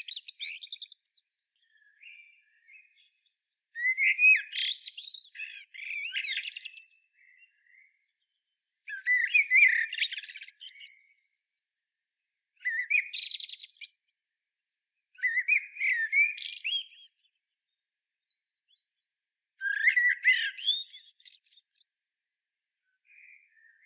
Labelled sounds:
Common Blackbird (Turdus merula)
- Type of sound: song